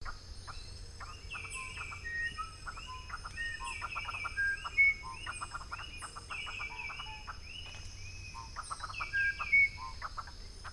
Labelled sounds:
Song Wren (Cyphorhinus phaeocephalus)
- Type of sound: song
- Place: Pipeline Road, Soberania National Park, Panama
- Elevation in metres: 70
- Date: 2017-03-23 06:11
- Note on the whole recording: Four or five wrens were foraging on the ground, "whistling while they worked."